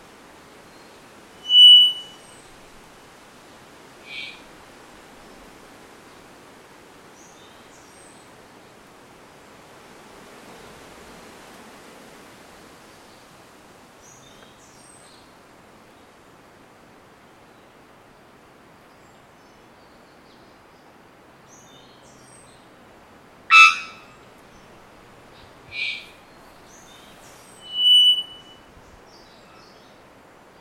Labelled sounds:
Three-wattled Bellbird (Procnias tricarunculatus)
- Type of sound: song